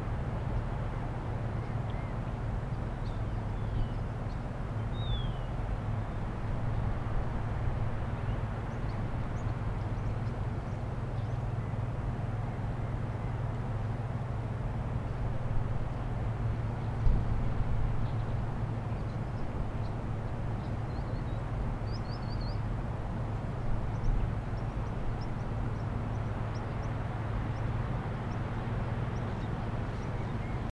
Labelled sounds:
Great Horned Owl (Bubo virginianus)
- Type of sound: song